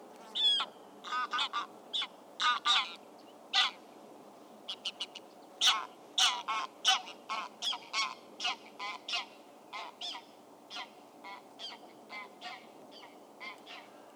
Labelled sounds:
Greylag Goose (Anser anser)
- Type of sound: flight call
- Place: Gubbanäsan, Varberg Municipality, Hallands län, Sweden
- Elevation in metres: 10
- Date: 2018-07-31 06:30